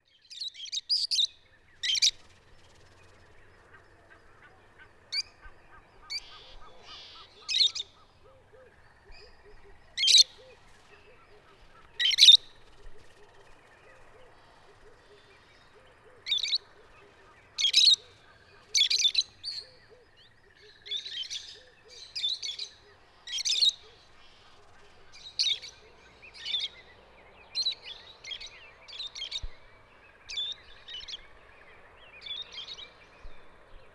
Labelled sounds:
Rosy-faced Lovebird (Agapornis roseicollis)
- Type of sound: flight call
- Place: Chisipite, Harare, Zimbabwe
- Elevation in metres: 1500
- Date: 1995-04-01 12:00
- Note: free-flying birds in suburbs of Harare